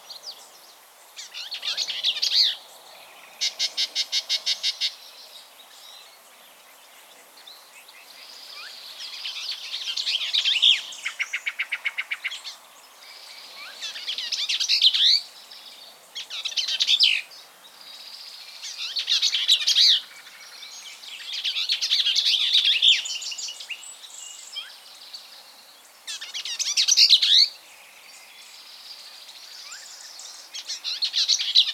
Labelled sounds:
Bell's Vireo (Vireo bellii)
- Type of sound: song